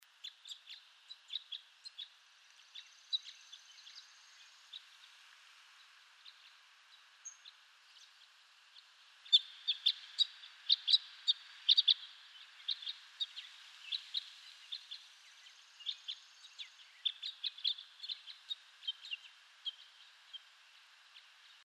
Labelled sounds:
Cassia Crossbill (Loxia sinesciuris)
- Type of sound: call
- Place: Diamondfield Jack Campground, South Hills, Sawtooth National Forest, Cassia County, Idaho, United States
- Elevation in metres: 2100
- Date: 2018-06-14 07:05
- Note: includes sudden departure of 6-8 birds, so mostly in flight; best after 0:09; some seem fine for Cassia, but some notes shaped like Type 5 and some different sounds from typical Cassia flight calls, and I'm not expert enough to say